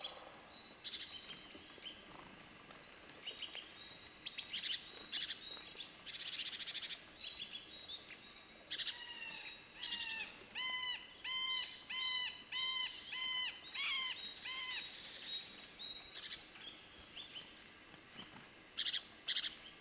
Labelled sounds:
Great Tit (Parus major)
- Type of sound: call